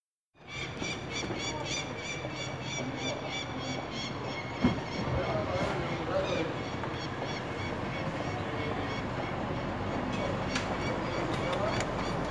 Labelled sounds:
Peregrine Falcon (Falco peregrinus)
- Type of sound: flight call
- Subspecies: tundrius
- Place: Salto, Departamento de Salto, Uruguay
- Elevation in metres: 30
- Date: 2019-03-22 14:00
- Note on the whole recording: Se elevó algo el volumen. Muy exitado por la presencia de Caracara plancus ocupando su apostadero